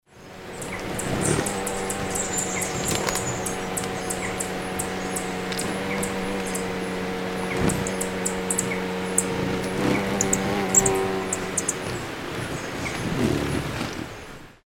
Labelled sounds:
Gorgeted Woodstar (Chaetocercus heliodor)
- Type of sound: wing hum
- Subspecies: cleavesi
- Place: Napo: 'Cabañas San Isidro', 1-2 km SW Cosanga, Ecuador
- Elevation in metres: 2100